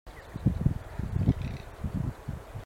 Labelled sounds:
Garganey (Spatula querquedula)
- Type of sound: song
- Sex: male
- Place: Druridge Pools, Northumberland, England, United Kingdom
- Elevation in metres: 0
- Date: 2019-05-10 19:30